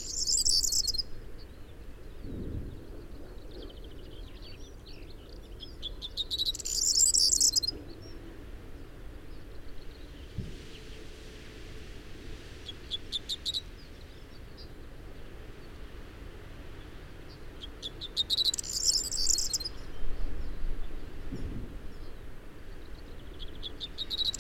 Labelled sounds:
Corn Bunting (Emberiza calandra)
- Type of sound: song